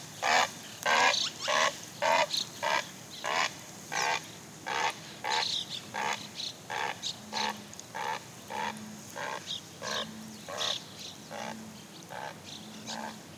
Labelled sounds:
Great Blue Heron (Ardea herodias)
- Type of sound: call, flight call
- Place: Laguna Division Conservation Area, Yuma County, Arizona, United States
- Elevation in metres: 50
- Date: 2016-05-30 07:25